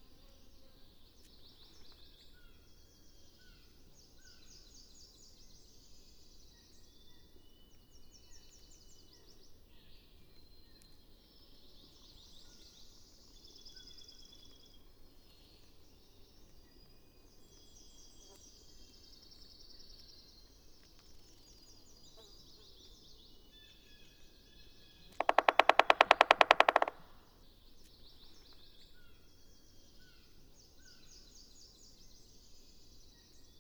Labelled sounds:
American Three-toed Woodpecker (Picoides dorsalis)
- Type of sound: drumming